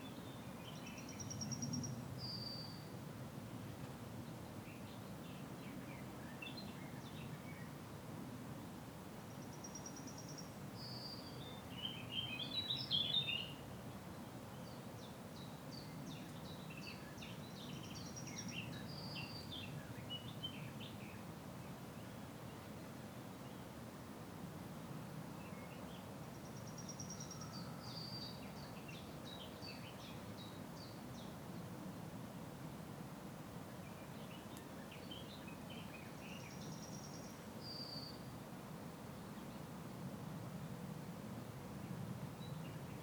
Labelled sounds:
Yellowhammer (Emberiza citrinella)
- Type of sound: song